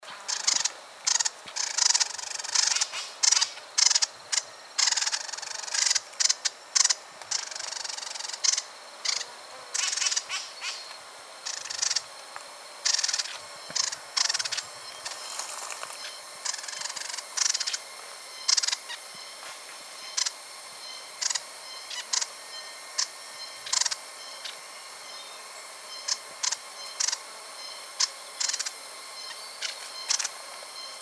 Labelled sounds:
Mountain Tailorbird (Phyllergates cucullatus)
- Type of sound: call
- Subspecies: stentor
- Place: Wolo, Kolaka Regency, South East Sulawesi, Indonesia
- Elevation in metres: 1650
- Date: 2018-09-17 13:41